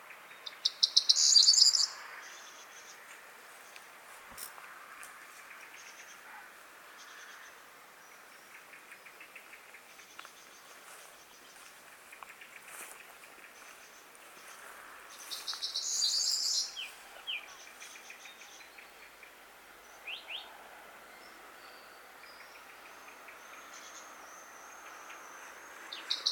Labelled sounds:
Corn Bunting (Emberiza calandra)
- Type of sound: song
- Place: Grodków, powiat brzeski, opolskie, Poland
- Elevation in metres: 170
- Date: 2019-06-07 21:10
- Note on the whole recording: suburban area